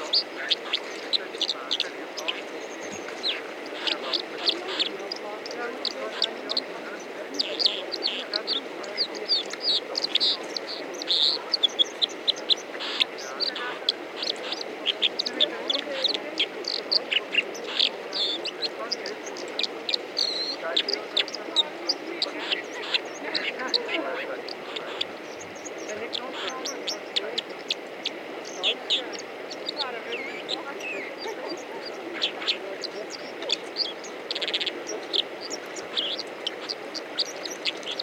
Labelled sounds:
White-throated Dipper (Cinclus cinclus)
- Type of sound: song